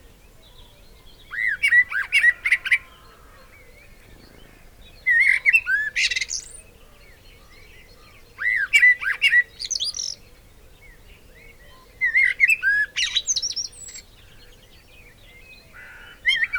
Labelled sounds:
Common Blackbird (Turdus merula)